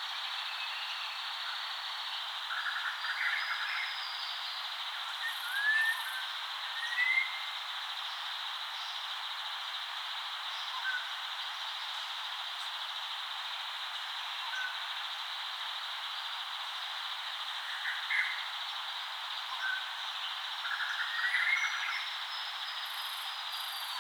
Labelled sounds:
Tanzanian Illadopsis (Illadopsis distans)
- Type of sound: song